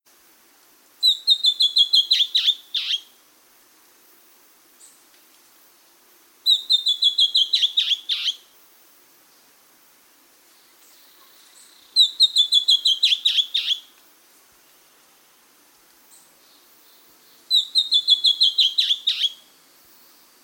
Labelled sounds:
Bertoni's Antbird (Drymophila rubricollis)
- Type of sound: song
- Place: Doutor Pedrinho, Santa Catarina, Brazil
- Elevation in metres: 500
- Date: 2016-02-29 09:28